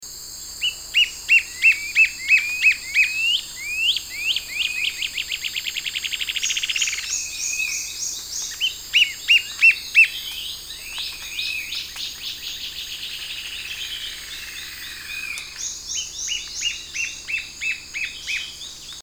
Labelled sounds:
White-flanked Antwren (Myrmotherula axillaris)
- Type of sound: song
- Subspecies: melaena
- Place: Yasuní Research Station, Parque Nacional Yasuní, Orellana, Ecuador
- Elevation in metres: 250
- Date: 2011-01-07 09:25